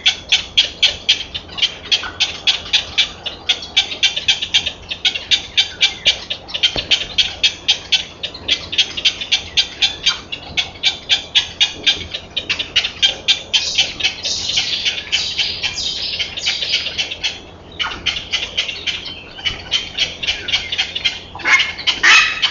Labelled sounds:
Black-crowned Night Heron (Nycticorax nycticorax)
- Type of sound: call